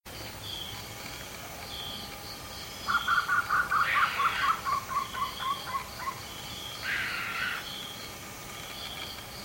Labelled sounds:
Sri Lanka Frogmouth (Batrachostomus moniliger)
- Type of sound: call
- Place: Manipal, Udupi, Karnataka, India
- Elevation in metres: 100
- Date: 2014-11-23 18:30
- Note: Female calling (the warra-warra-warra call) and the male response